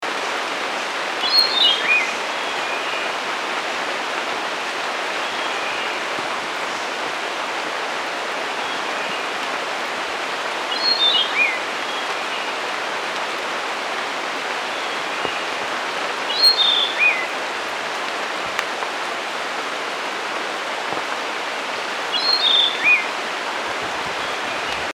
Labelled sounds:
Orange-billed Nightingale-Thrush (Catharus aurantiirostris)
- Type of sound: song
- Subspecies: costaricensis
- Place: Las Heliconias Lodge, Volcan Tenorio, Alajuela, Costa Rica
- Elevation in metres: 550
- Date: 2019-07-17 07:00